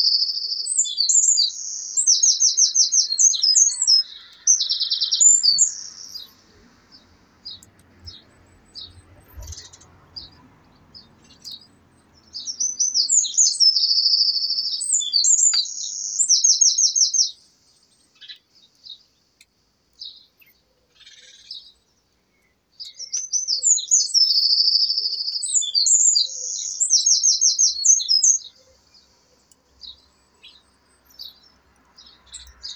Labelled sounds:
Eurasian Wren (Troglodytes troglodytes)
- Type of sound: song